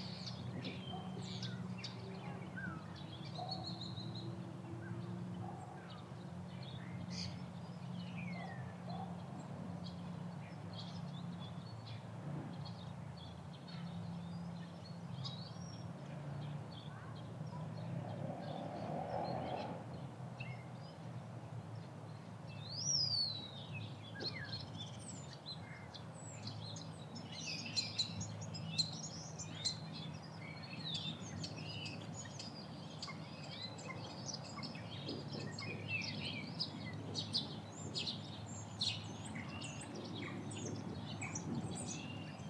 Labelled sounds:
Common Starling (Sturnus vulgaris)